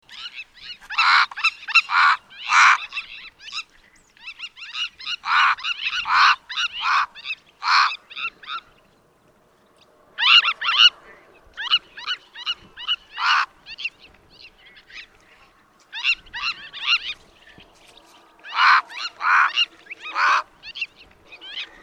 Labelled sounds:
Cape Crow (Corvus capensis)
- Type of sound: call
- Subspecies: kordofanensis
- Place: Dinsho wetlands, Ethiopia
- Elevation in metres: 3000
- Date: 2014-12-31 17:15
- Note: calls from one of a small flock of birds moving over open, grazed grasslands